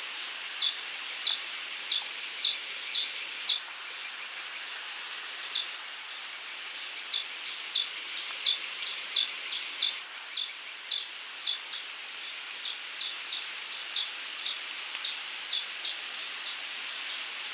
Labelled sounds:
Long-billed Hermit (Phaethornis longirostris)
- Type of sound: song